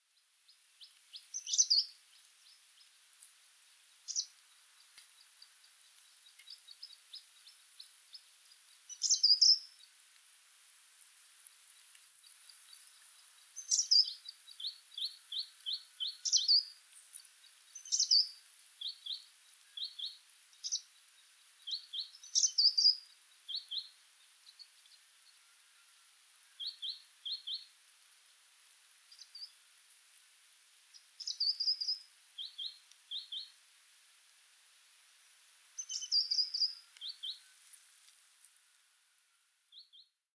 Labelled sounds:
Grey-breasted Prinia (Prinia hodgsonii)
- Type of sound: song
- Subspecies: erro
- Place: Ban Na Khouay, Vientiane Prefecture, Laos
- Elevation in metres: 170
- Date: 2023-03-12 07:30